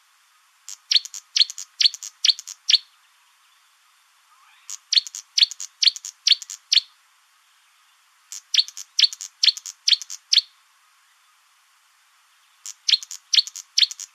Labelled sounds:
Green-backed Camaroptera (Camaroptera brachyura)
- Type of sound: song
- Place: Bathurst, Eastern Cape, South Africa
- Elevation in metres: 240
- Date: 2015-05-09 09:17